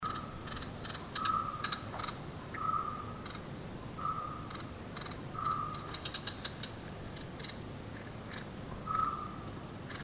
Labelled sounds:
Dark-fronted Babbler (Dumetia atriceps)
- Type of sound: call
- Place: Castlerock, Uttara Kannada, Karnataka, India
- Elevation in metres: 600
- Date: 2001-05-06 08:30
- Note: Small party foraging in thick bush and communicating each other